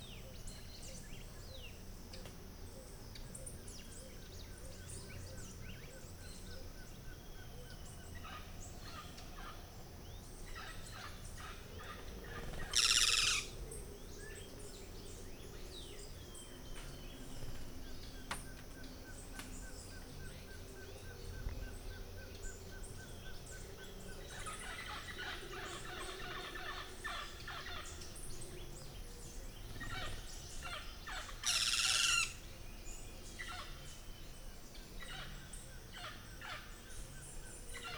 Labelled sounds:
Boat-billed Flycatcher (Megarynchus pitangua)
- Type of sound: song